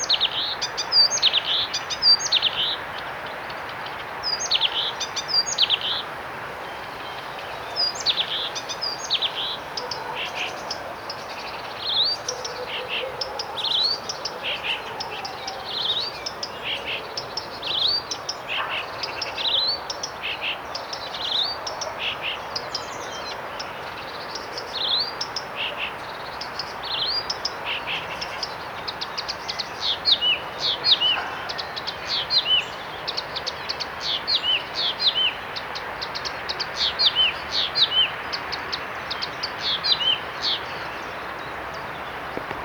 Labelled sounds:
Blyth's Reed Warbler (Acrocephalus dumetorum)
- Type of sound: song